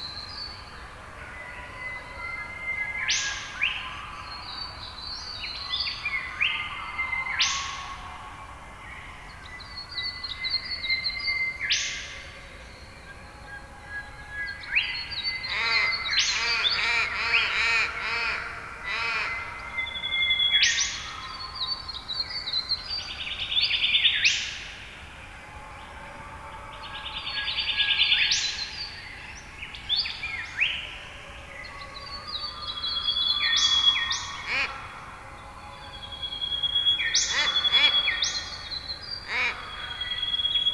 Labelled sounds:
Australian Golden Whistler (Pachycephala pectoralis)
- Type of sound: dawn song